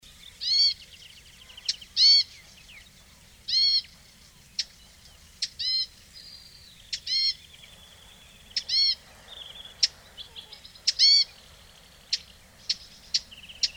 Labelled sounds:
Eurasian Blackcap (Sylvia atricapilla)
- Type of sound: alarm call
- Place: Lauwersoog, De Marne, Groningen, Netherlands
- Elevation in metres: 0
- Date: 2017-06-01 09:30
- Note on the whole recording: The bird was calling more than 5 minutes. It was visited by an agitated Whitethroat, 2 Lesser Whitetroats and a Sedge Warbler